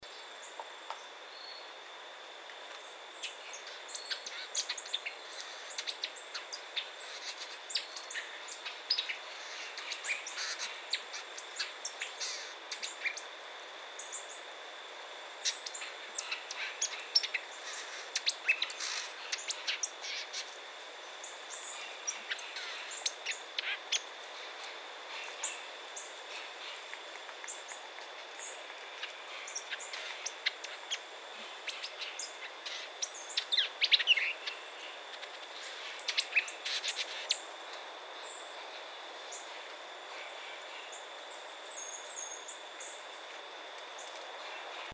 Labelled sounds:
White-eyed Vireo (Vireo griseus)
- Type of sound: song
- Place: Oxford, Lafayette County, Mississippi, United States
- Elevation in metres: 90
- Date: 2015-11-11 12:00
- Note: Foraging between 2m and 4m above the ground in privet along the forest edge. Clean, new plumage. Late date for WEVI in this area. Distance from microphone ~3m. State waterfowl refuge along the margins of USACE flood control reservoir. Strip along the lake margins ~1km wide of moist soil grassland with mix of forbs, native warm season grasses (Andropogon, Schyzachyrium, Eragrostis, Aristida, etc.), and some sparse woody vegetation (Cephalanthus, Quercus saplings, etc.) bounded by oak hickory forest and, in places, pine plantation. Three or four shallow waterfowl impoundments partially flooded in the winter. Edited in Adobe Audition. Butterworth high-pass filter, order 3, cutoff frequency 700 Hz Fostex FR-2 digital recorder with Sennheiser microphone and Telinga pro 22" parabolic reflector